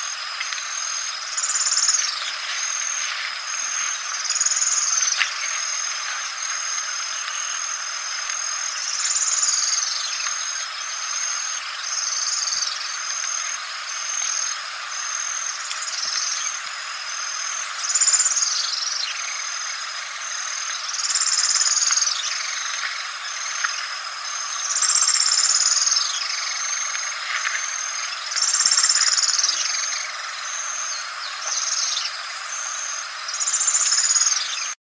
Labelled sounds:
Olive Spinetail (Cranioleuca obsoleta)
- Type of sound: song